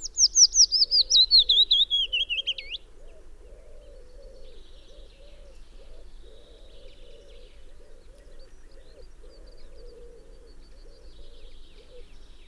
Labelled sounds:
Willow Warbler (Phylloscopus trochilus)
- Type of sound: song